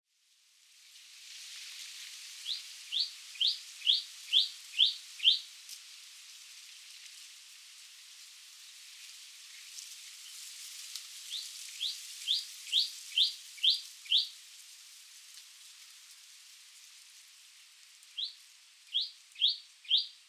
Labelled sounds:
Clicking Shrike-babbler (Pteruthius intermedius)
- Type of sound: song
- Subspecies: intermedius
- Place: Tambon Ban Luang, Amphoe Chom Thong, Chang Wat Chiang Mai, Thailand
- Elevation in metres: 1600
- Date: 2016-02-22 14:00